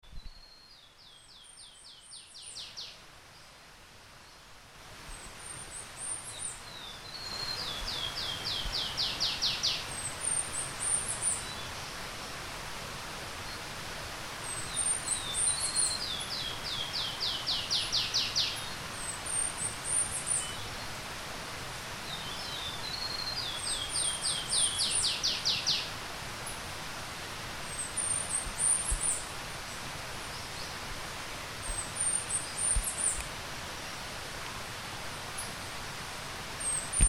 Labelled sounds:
Buff-rumped Warbler (Myiothlypis fulvicauda)
- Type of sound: imitation, song
- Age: adult
- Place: Apia, Apía, Risaralda, Colombia
- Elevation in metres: 1800
- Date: 2020-03-16 09:30